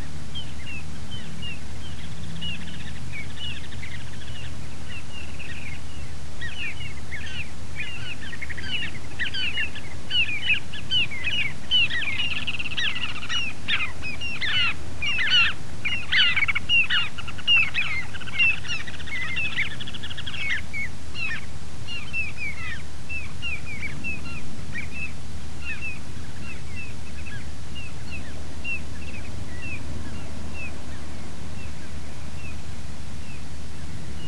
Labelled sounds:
Ruddy Turnstone (Arenaria interpres)
- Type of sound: nocturnal flight call